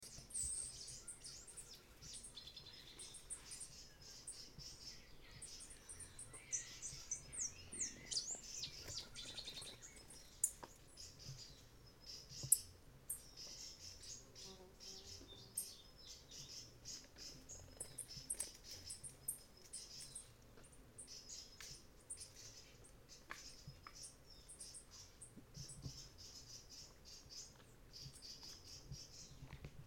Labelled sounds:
Rusty-crowned Ground Sparrow (Melozone kieneri)
- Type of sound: call, song
- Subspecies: rubricata
- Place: Rancho Tierra Colorada, Mexico
- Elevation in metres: 800
- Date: 2021-11-11 10:30